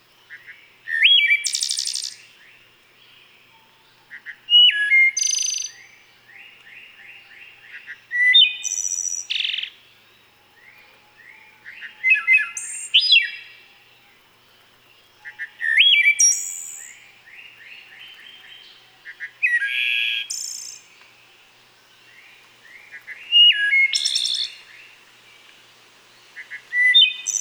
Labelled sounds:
Wood Thrush (Hylocichla mustelina)
- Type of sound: dawn song